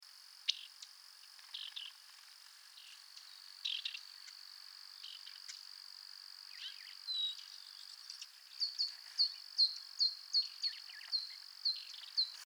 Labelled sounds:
Dickcissel (Spiza americana)
- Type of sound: call
- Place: San Simon Cienega, Cochise County, Arizona, United States
- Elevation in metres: 1100
- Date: 2019-09-28 08:18
- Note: one chip from a bird perched on top of a mesquite; flew off without calling